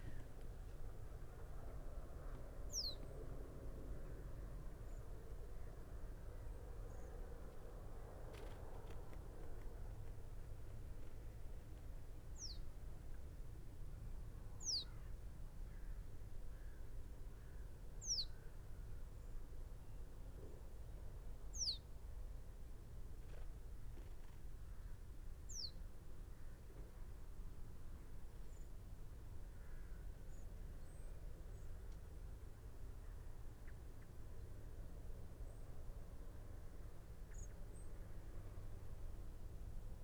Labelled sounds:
Common Reed Bunting (Emberiza schoeniclus)
- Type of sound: call
- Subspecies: schoeniclus
- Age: adult
- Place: Ryedale District (near Helperthorpe), North Yorkshire, England, United Kingdom
- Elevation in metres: 80
- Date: 2024-01-08 09:23
- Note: Reed bunting call ... not edited ... background noise